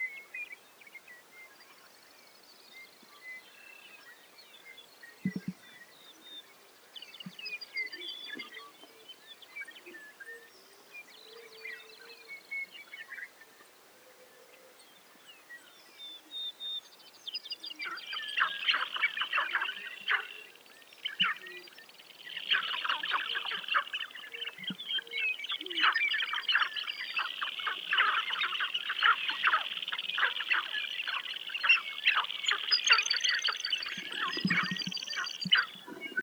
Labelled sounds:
Sharp-tailed Grouse (Tympanuchus phasianellus)
- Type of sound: lek display